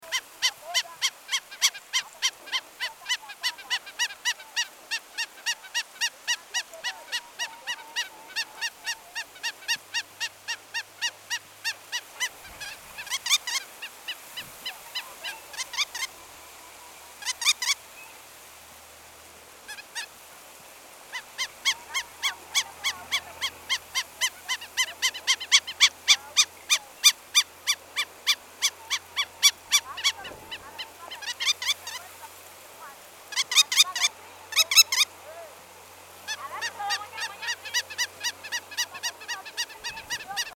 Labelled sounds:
African Wattled Lapwing (Vanellus senegallus)
- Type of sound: call
- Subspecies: lateralis
- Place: Kilombero, Morogoro Region, Tanzania
- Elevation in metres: 240
- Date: 2017-10-10 08:47